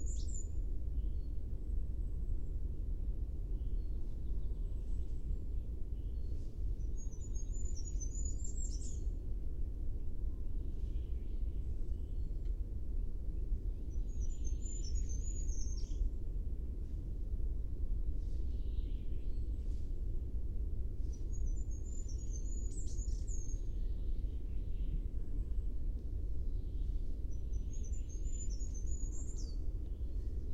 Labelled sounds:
Goldcrest (Regulus regulus)
- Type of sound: song